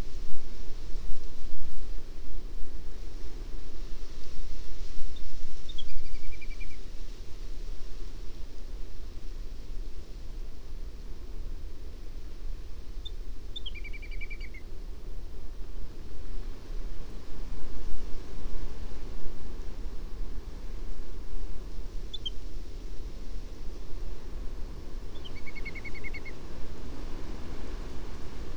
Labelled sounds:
Little Grebe (Tachybaptus ruficollis)
- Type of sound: nocturnal flight call
- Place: Tacumshin Lake (East End), County Wexford, Ireland
- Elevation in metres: 0
- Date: 2023-05-28 00:00